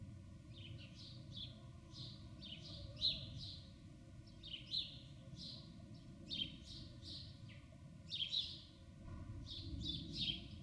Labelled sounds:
House Sparrow (Passer domesticus)
- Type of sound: call, song
- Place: diedorf, kursana..domizil..'haus vinzenz'/schwaben, bayern, Germany
- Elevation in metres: 500
- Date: 2023-06-05